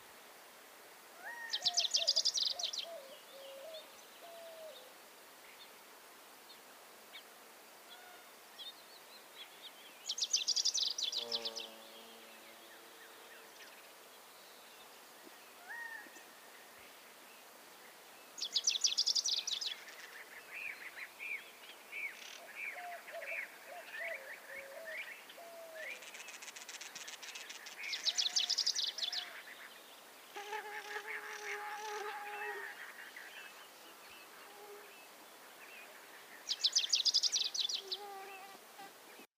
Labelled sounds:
Rufous-crowned Sparrow (Aimophila ruficeps)
- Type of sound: song